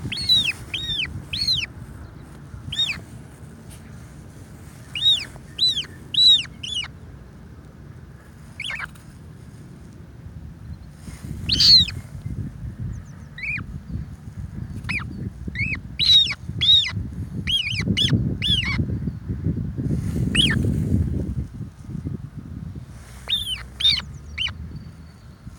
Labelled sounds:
Dunlin (Calidris alpina)
- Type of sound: alarm call
- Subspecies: pacifica
- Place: Nabor Carillo, Estado de México, Mexico
- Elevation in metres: 2200
- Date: 2018-12-11 08:30
- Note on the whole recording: record with celphone. Bird in hand during banding activity